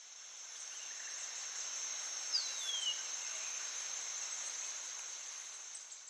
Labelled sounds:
Slender-billed Greenbul (Stelgidillas gracilirostris)
- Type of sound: song
- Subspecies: gracilirostris
- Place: Obala, Centre, Cameroon
- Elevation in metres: 550
- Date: 2014-12-13 10:00
- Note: Single distinctive note heard several times with long intervals (several minutes), apparently from high up in a tree on the edge of a forest patch